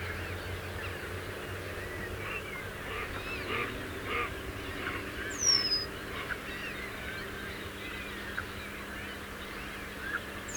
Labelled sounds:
Eurasian Penduline Tit (Remiz pendulinus)
- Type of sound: song